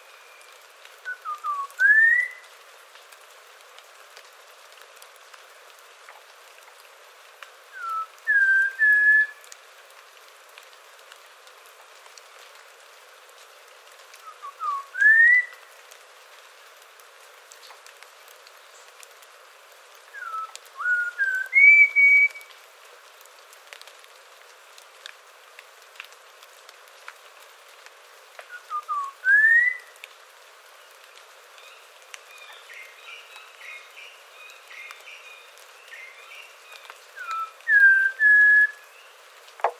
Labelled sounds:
Greater Ground Robin (Amalocichla sclateriana)
- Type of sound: song